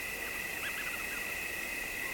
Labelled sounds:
Cape Verde Storm Petrel (Hydrobates jabejabe)
- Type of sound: call, song
- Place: Cachaco, Ribeira Brava, Cape Verde
- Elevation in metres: 650
- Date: 2022-04-17 21:00
- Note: same location as XC461172 and indeed a extremely cool location and great experience! There is a small path from the church where the point can easily be reached whithin c 15 min. Cape Verde Storm Petrel calls around there as well and apparently these are the first recordings on xc (knowing that TSA has much better ones, though ;-))